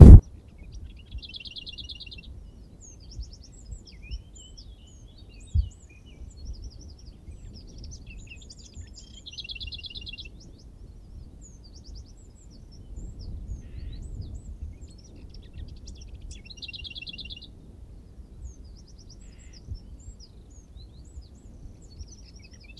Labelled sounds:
Lesser Whitethroat (Curruca curruca)
- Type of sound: song
- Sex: male
- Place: Wadden Sea National Park (near Rømø), Tønder Municipality, Region of Southern Denmark, Denmark
- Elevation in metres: 0
- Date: 2021-07-05 08:00